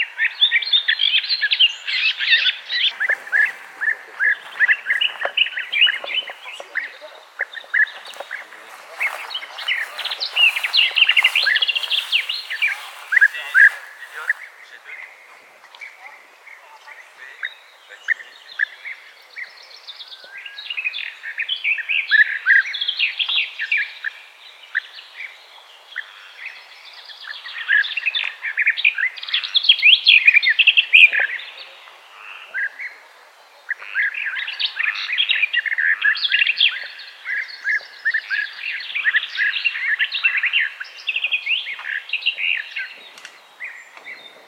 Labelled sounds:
European Bee-eater (Merops apiaster)